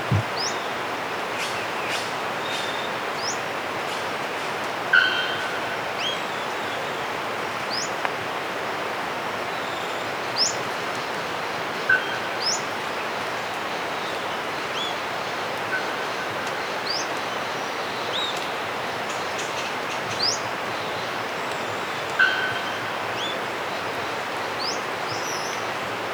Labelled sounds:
Salvadori's Antwren (Myrmotherula minor)
- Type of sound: call
- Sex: male
- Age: adult
- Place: Miracatu, São Paulo, Brazil
- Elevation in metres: 50
- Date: 2023-10-14 07:00